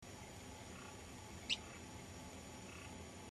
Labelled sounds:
Spectacled Tyrant (Hymenops perspicillatus)
- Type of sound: call
- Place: Laguna de José Ignacio, Maldonado, Uruguay
- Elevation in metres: 00
- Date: 2008-10-12 19:20